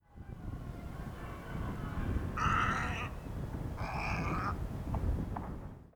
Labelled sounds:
Little Egret (Egretta garzetta)
- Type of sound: flight call
- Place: Cabanas de Tavira (near Cabanas), Tavira, Faro, Portugal
- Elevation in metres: 0
- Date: 2020-03-09 18:16